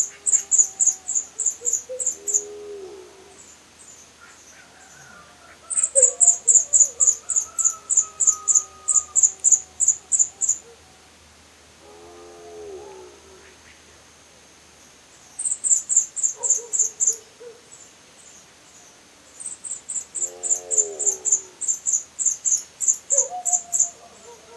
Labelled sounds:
Glittering-throated Emerald (Chionomesa fimbriata)
- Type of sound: song